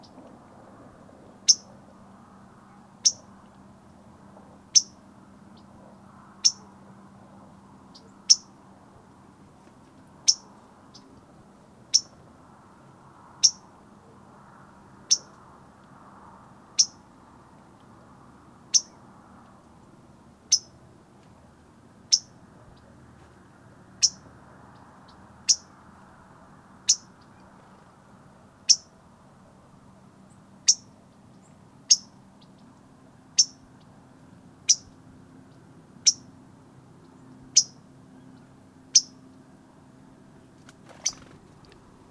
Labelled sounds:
Northern Waterthrush (Parkesia noveboracensis)
- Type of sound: call
- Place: Estero Santa Cruz, Sonora, Mexico
- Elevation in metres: 0
- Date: 2015-01-04 08:00
- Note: Calling from black mangroves